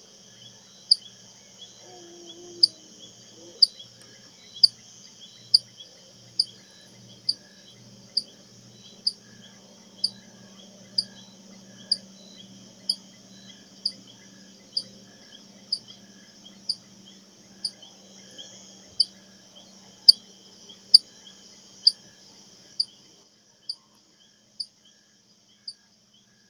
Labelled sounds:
Scissor-tailed Nightjar (Hydropsalis torquata)
- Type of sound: song